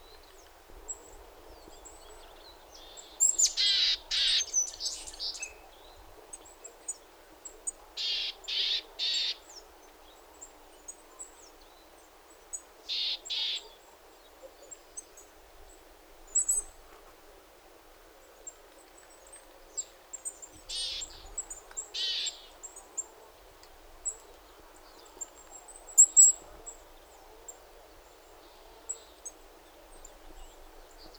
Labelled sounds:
Willow Tit (Poecile montanus)